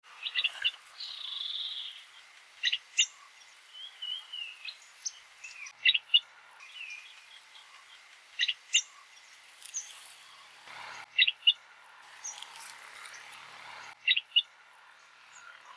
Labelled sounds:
Yellow-throated Bulbul (Pycnonotus xantholaemus)
- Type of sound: call
- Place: Munnar, Idukki, Kerala, India
- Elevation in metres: 1500
- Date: 2018-02-05 10:30
- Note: This recording is similar to XC44873 with several whit-tu calls